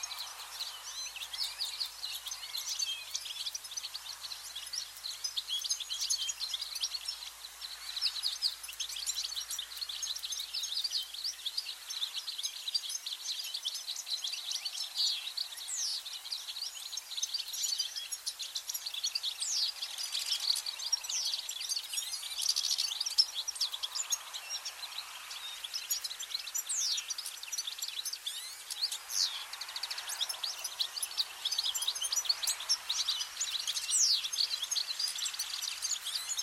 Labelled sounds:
European Goldfinch (Carduelis carduelis)